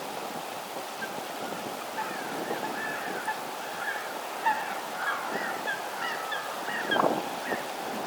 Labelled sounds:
Eurasian Coot (Fulica atra)
- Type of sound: song
- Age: adult
- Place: Borskiy Rayon, Nizhegorodskaya oblast', Russian Federation
- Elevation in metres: 70
- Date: 2020-04-11 15:40
- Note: near the lake